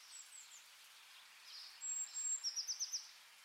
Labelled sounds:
Eurasian Blue Tit (Cyanistes caeruleus)
- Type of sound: call
- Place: 01630 Sergy, France
- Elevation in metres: 550
- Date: 2012-03-23 11:00